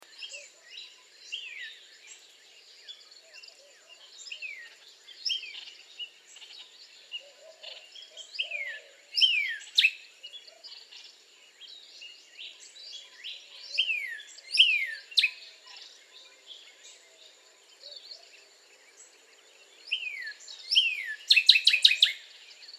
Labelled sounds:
Northern Cardinal (Cardinalis cardinalis)
- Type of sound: song
- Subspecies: affinis
- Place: Arroyo Uvalama, Álamos, Sonora, Mexico
- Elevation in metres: 400
- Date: 2019-07-27 05:22